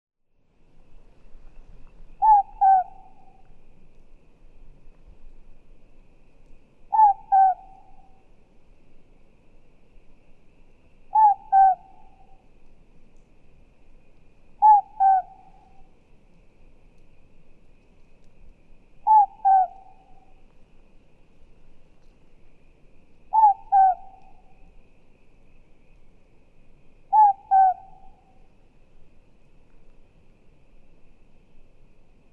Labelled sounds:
Morepork (Ninox novaeseelandiae)
- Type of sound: song
- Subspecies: leucopsis
- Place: Cloudy Bay road, Bruny, Tasmania, Australia
- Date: 2023-10-31 20:00